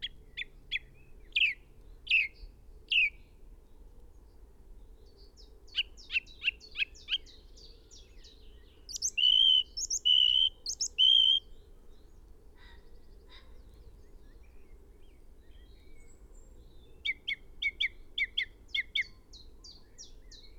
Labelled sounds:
Song Thrush (Turdus philomelos)
- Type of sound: call